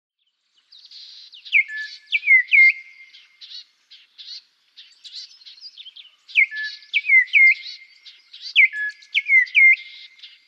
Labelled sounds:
African Emerald Cuckoo (Chrysococcyx cupreus)
- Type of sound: song
- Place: Harenna Forest, Ethiopia
- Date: 2015-12-10 11:00